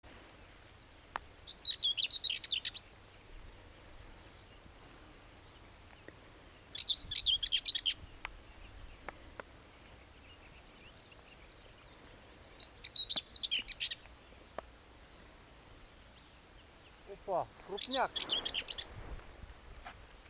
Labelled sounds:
Common Whitethroat (Curruca communis)
- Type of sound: song
- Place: Sursky District, Ulyanovskaya oblast', Russian Federation
- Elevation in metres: 110
- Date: 2018-05-22 06:30